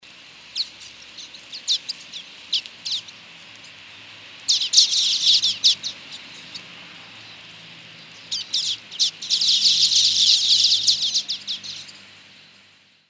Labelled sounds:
Common Waxbill (Estrilda astrild)
- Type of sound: call
- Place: São Paulo city, Brazil
- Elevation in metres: 790
- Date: 2005-07-31 07:09
- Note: Beside a busy road in the city. A flock of about 12 birds feeding on seeds in tall grass and then taking flight